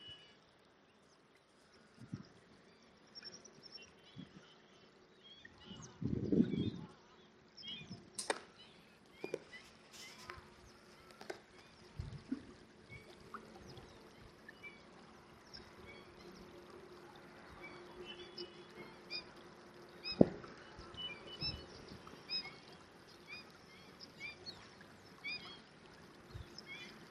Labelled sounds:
River Tern (Sterna aurantia)
- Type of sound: call